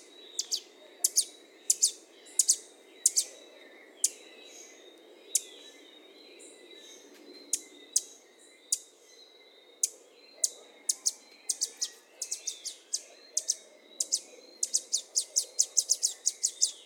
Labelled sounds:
St. Lucia Warbler (Setophaga delicata)
- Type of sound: begging call